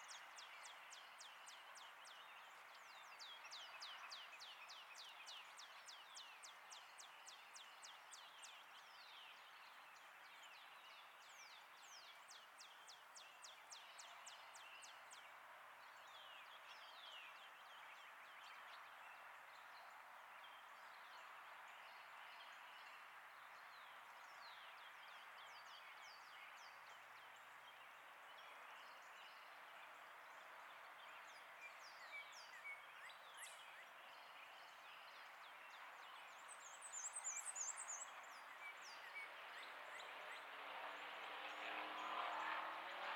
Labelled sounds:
Black-and-white Warbler (Mniotilta varia)
- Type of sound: song